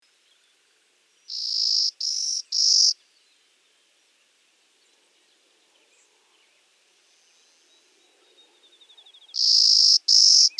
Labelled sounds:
Clay-colored Sparrow (Spizella pallida)
- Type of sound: song
- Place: Grey Cloud Dunes SNA, Washington, Minnesota, United States
- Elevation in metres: 220
- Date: 2013-05-25 6:07
- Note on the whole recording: Singing mostly 3-note songs from a hedgerow surrounded by grassland. Different bird than XC134871. More airplanes... trains